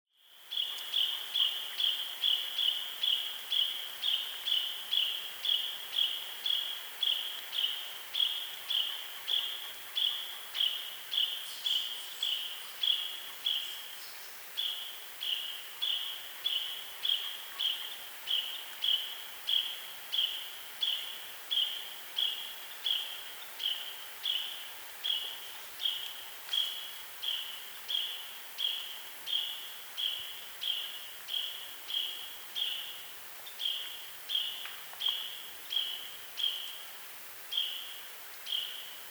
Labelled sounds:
Carolina Wren (Thryothorus ludovicianus)
- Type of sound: call
- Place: Mammoth Cave National Park near southern entrance, Kentucky, United States
- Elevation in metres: 260
- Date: 2014-11-07 07:20